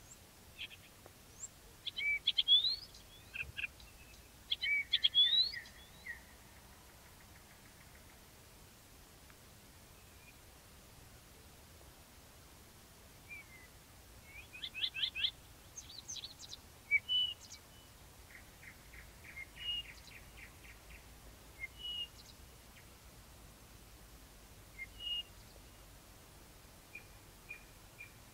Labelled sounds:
Blyth's Reed Warbler (Acrocephalus dumetorum)